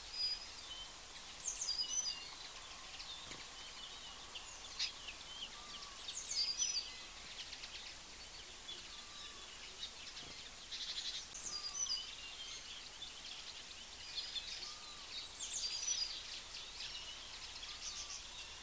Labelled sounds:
Common Linnet (Linaria cannabina)